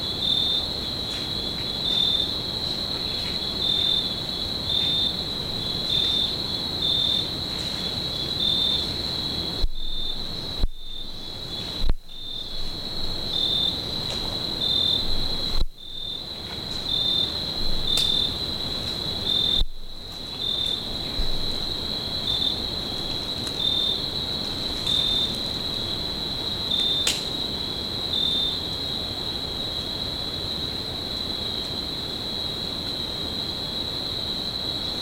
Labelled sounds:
Wattled Guan (Aburria aburri)
- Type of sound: song